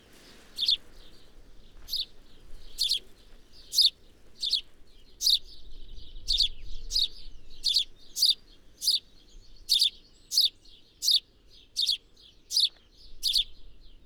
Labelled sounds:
House Sparrow (Passer domesticus)
- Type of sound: song